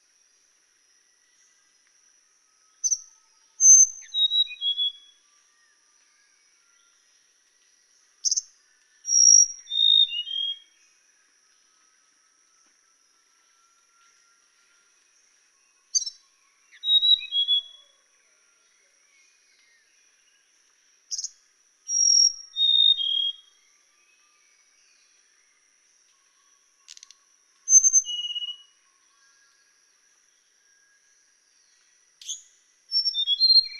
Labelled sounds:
Grey-chested Jungle Flycatcher (Cyornis umbratilis)
- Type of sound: song